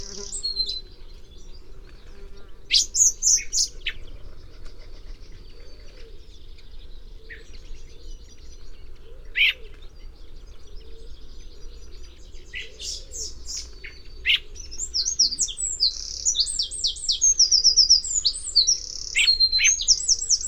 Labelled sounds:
Common Blackbird (Turdus merula)
- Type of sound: call
- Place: Ryedale District (near Helperthorpe), North Yorkshire, England, United Kingdom
- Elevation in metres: 80
- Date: 2010-07-23 05:34